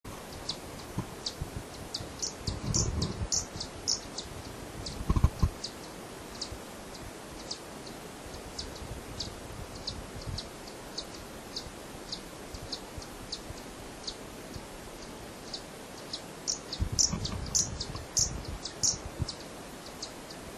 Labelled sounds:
Sparkling Violetear (Colibri coruscans)
- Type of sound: Call
- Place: Abra Acjanaco, Cusco, Peru
- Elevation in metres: 3400
- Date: 2006-04-26 15:00